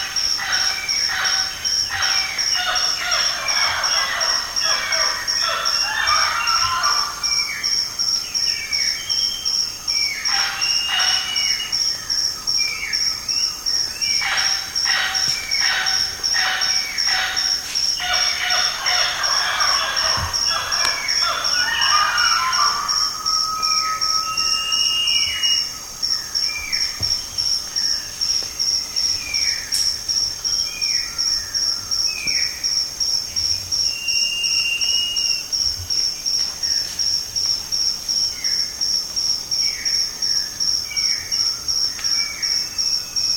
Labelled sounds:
Great Jacamar (Jacamerops aureus)